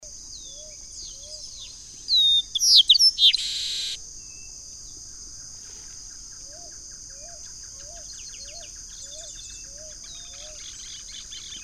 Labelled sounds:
Chestnut-capped Blackbird (Chrysomus ruficapillus)
- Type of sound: song
- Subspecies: frontalis
- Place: Correntina, BA, Brazil
- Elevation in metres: 450
- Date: 2002-02-08 08:38
- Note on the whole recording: Between Correntina and Jaborandi. Marsh in farmland in cerrado. Male